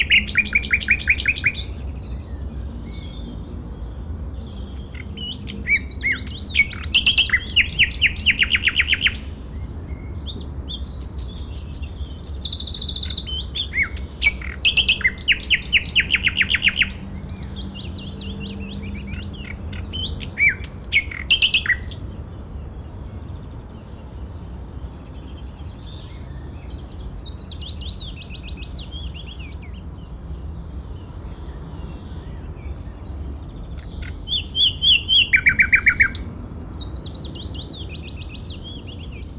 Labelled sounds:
Common Nightingale (Luscinia megarhynchos)
- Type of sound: song
- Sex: male
- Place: Central Bedfordshire, England, United Kingdom
- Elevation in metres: 90
- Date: 1993-05-04 04:50
- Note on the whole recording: Nightingale song ... not filtered ... parabolic ... noisy background